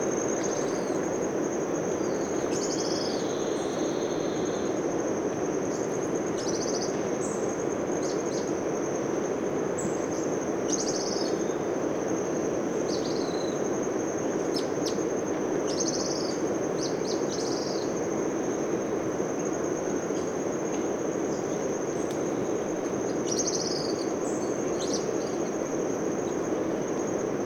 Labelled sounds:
Cinnamon-faced Tyrannulet (Phylloscartes parkeri)
- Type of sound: call
- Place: Pan de Azúcar, sector Huampal, PN Yanachaga-Chemillen, Pasco, Peru
- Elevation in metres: 1000
- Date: 2010-08-24 16:50
- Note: two birds feeding and interacting. Recorded on a CORBIDI expedition